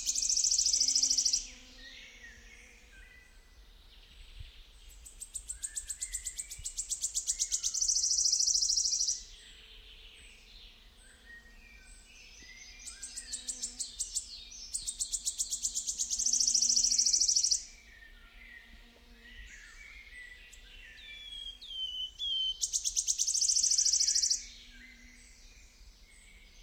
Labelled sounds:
Wood Warbler (Phylloscopus sibilatrix)
- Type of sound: song